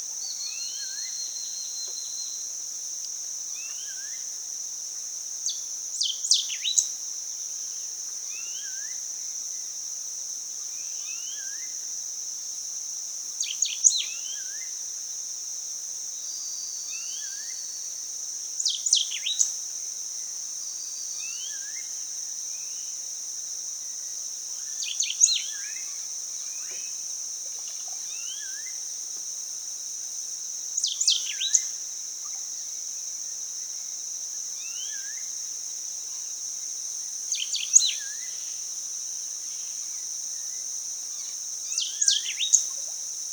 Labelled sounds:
Rusty Sparrow (Aimophila rufescens)
- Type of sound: song